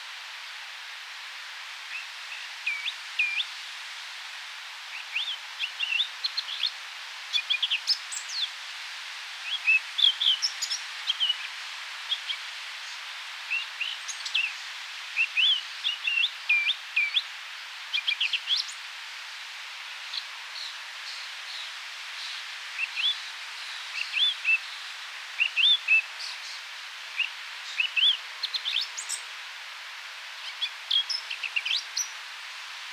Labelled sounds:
Eurasian Blackcap (Sylvia atricapilla)
- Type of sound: song